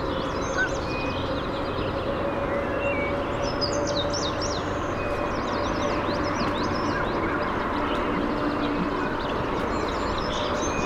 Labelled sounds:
Blue-winged Warbler (Vermivora cyanoptera)
- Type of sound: song
- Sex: male
- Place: Howard Township (near Howard), Centre County, Pennsylvania, United States
- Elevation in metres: 200
- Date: 2015-05-13 07:30